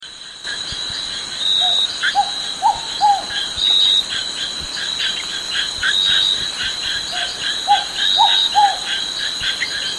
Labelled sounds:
Luzon Hawk-Owl (Ninox philippensis)
- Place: Hamut, Baliuag, Sierra Madre Mountains, Luzon, Philippines
- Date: 2009-05-15 20:30